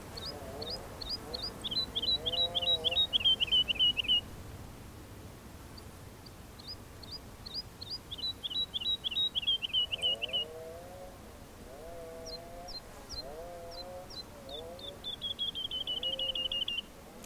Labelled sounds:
Woodlark (Lullula arborea)
- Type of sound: song
- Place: Canion Uvac, Municipality of Sjenica (near Družiniće), Serbia
- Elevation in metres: 1000
- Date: 2019-06-30 13:00